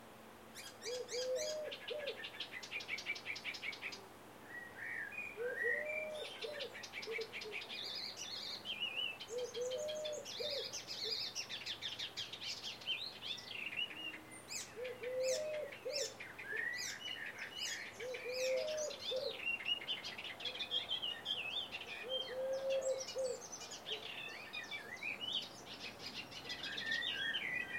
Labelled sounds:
Icterine Warbler (Hippolais icterina)
- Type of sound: song
- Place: Zingem, East Flanders, Flanders, Belgium
- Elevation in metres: 10
- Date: 2014-05-20 08:00